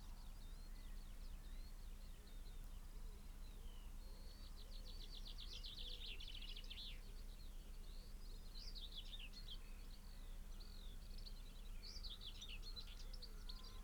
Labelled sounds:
Common Whitethroat (Curruca communis)
- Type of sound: song